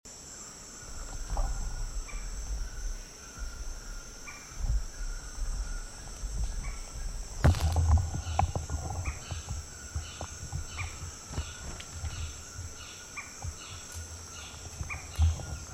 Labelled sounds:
Spangled Cotinga (Cotinga cayana)
- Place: PNN Chiribiquete, cunaré- Amú, Colombia
- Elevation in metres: 350
- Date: 2001-01-02